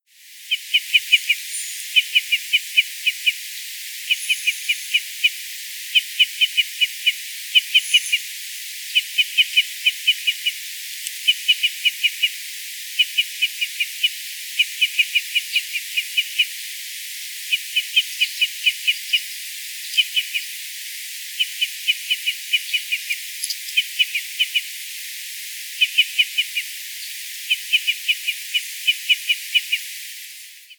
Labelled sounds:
Red Crossbill (Loxia curvirostra)
- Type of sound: call
- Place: Riesewohld, Dithmarschen, Schleswig-Holstein, Germany
- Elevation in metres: 47
- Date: 2011-09-02
- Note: in some spruce trees